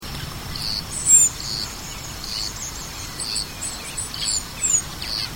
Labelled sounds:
Black-backed Tanager (Stilpnia peruviana)
- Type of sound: call
- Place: Parque Estadual Intervales, SP, Brazil
- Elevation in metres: 830
- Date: 2005-12-10 17:00